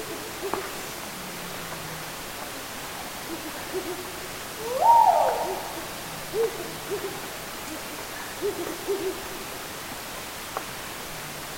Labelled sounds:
African Wood Owl (Strix woodfordii)
- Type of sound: call